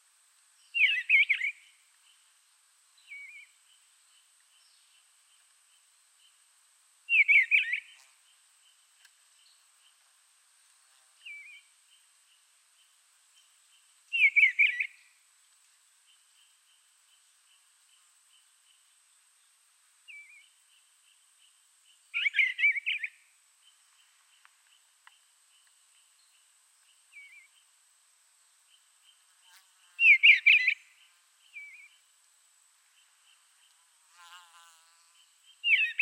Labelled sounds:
Eastern Bluebird (Sialia sialis)